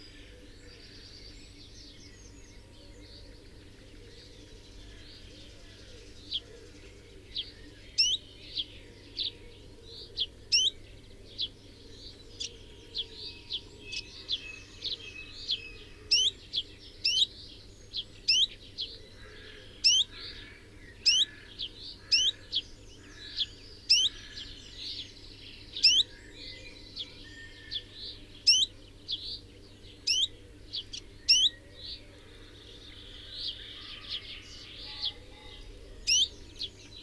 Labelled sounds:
Common Chiffchaff (Phylloscopus collybita)
- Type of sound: call